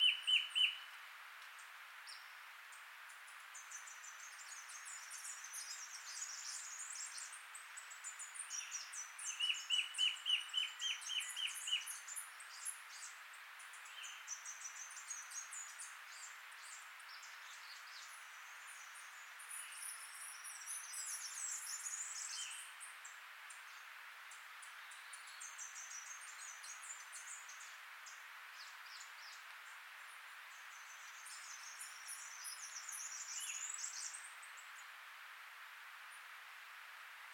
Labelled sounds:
Three-striped Warbler (Basileuterus tristriatus)
- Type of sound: song
- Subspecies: daedalus
- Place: Nanegalito (near Tandayapa), Distrito Metropolitano de Quito, Pichincha, Ecuador
- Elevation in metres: 1700
- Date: 2023-09-12 06:30